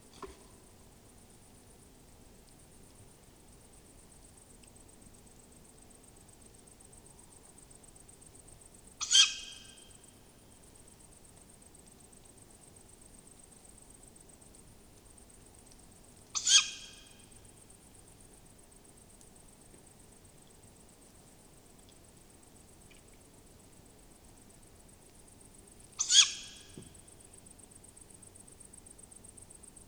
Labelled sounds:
Ural Owl (Strix uralensis)